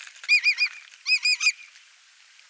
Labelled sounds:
Willet (Tringa semipalmata)
- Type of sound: alarm call, call, flight call
- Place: Topolobampo, Ahome, Sinaloa, Mexico
- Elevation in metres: 40
- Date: 2020-03-02 08:30